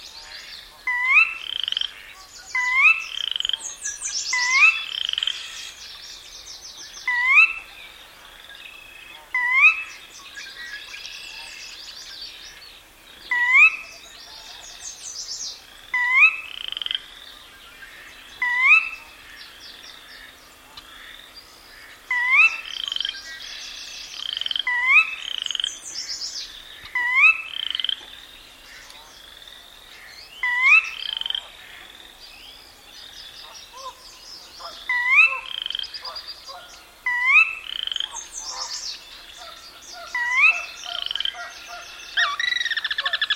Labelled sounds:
Sora (Porzana carolina)
- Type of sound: per-weep, whinny
- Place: Foam Lake No. 276 (near Leslie), Division No. 10, Saskatchewan, Canada
- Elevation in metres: 550
- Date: 2014-05-22 20:04
- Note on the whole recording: Whinny call at 0:41 Modifications: HPF800 and Amp15